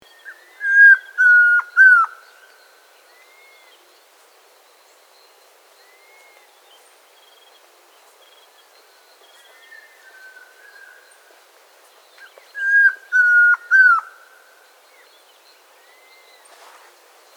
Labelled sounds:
Chestnut-crowned Antpitta (Grallaria ruficapilla)
- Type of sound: song
- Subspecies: connectens
- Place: Reserva Bosque Hanne, Utuana, Loja, Ecuador
- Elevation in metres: 2400
- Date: 2008-01-18 07:35